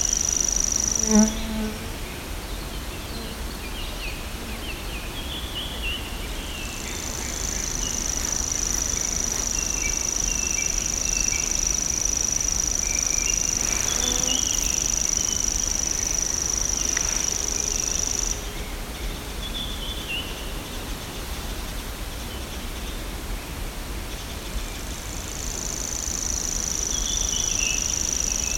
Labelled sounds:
Common Grasshopper Warbler (Locustella naevia)
- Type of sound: song